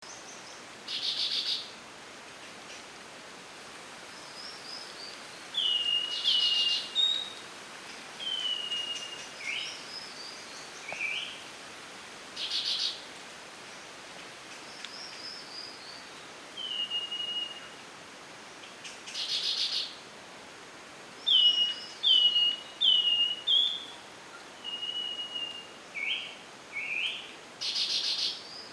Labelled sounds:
Chestnut-bellied Euphonia (Euphonia pectoralis)
- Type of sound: call
- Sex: male
- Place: Terra de Areia, Rio Grande do Sul, Brazil
- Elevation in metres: 20
- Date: 2011-08-06 11:00